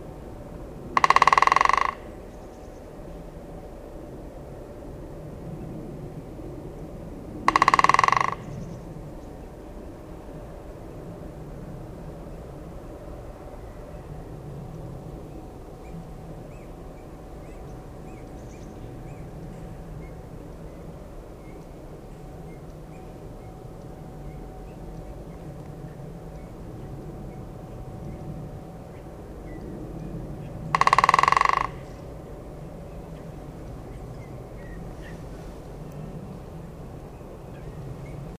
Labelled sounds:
Great Spotted Woodpecker (Dendrocopos major)
- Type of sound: drumming